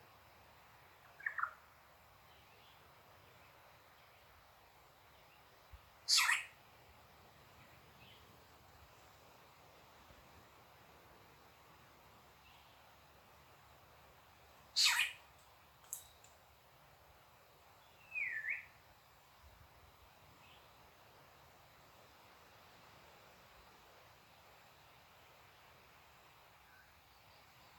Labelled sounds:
Green Oriole (Oriolus flavocinctus)
- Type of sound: call, song
- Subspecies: flavocinctus
- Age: adult
- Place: Lee Point, Darwin Municipality, Northern Territory, Australia
- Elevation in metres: 10
- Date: 2022-09-02 07:35
- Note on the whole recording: alternating between melodious notes and harsh squawks